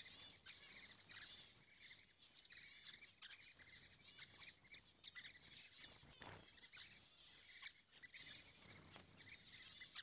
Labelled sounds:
Painted Finch (Emblema pictum)